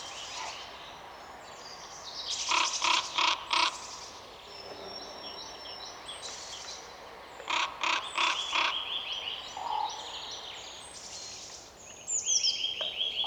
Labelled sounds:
Northern Raven (Corvus corax)